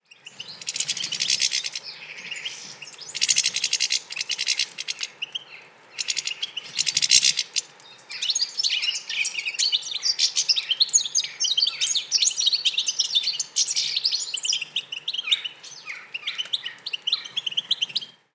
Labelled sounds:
European Goldfinch (Carduelis carduelis)
- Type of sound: call
- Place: Umeå stad, Västerbottens län, Sweden
- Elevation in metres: 10
- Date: 2021-10-31 12:00